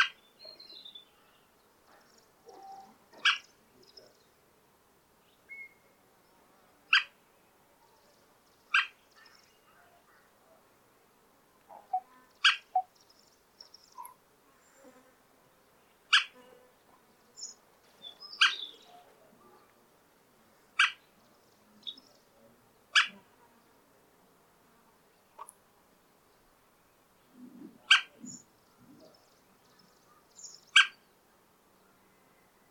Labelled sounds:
Scaly-bellied Woodpecker (Picus squamatus)
- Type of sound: call